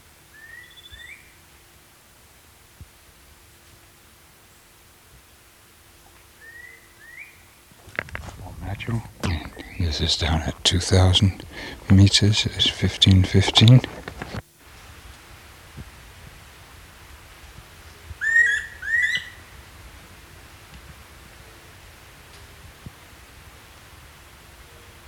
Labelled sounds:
Santa Marta Antpitta (Grallaria bangsi)
- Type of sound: song